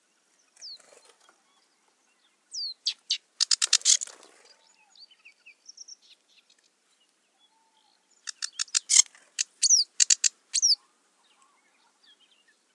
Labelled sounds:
Sedge Warbler (Acrocephalus schoenobaenus)
- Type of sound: call
- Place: Lawki Swamp, Biebrza NP, Gm. Trzcianne, moniecki, podlaskie, Poland
- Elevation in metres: 100
- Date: 2020-05-21 5:50